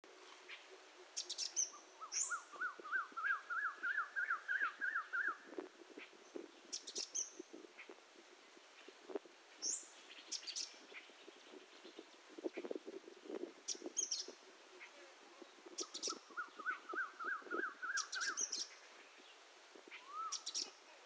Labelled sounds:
Asian Koel (Eudynamys scolopaceus)
- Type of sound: song
- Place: Tambon Kaeng Krachan, Amphoe Kaeng Krachan, Chang Wat Phetchaburi, Thailand
- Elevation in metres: 70
- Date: 2019-01-06 13:00